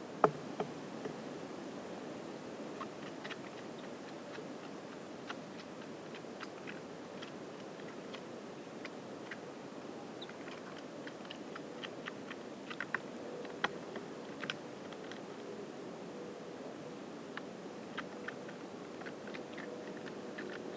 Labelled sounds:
Great Spotted Woodpecker (Dendrocopos major)